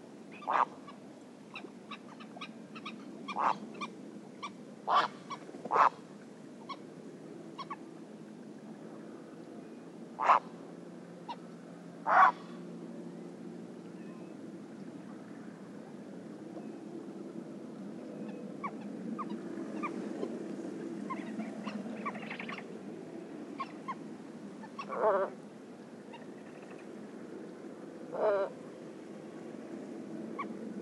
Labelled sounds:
Glossy Ibis (Plegadis falcinellus)
- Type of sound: flight call